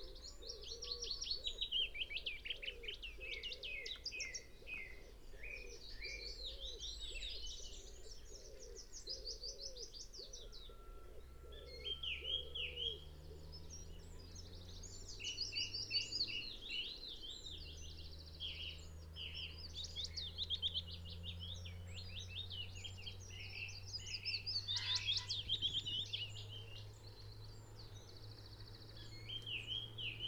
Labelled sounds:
Song Thrush (Turdus philomelos)
- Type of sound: song